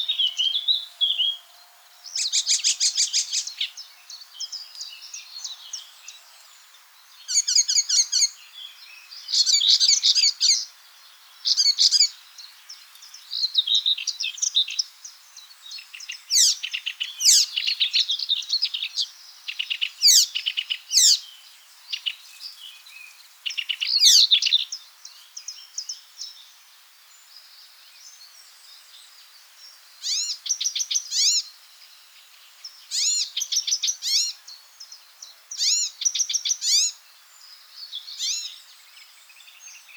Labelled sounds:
Icterine Warbler (Hippolais icterina)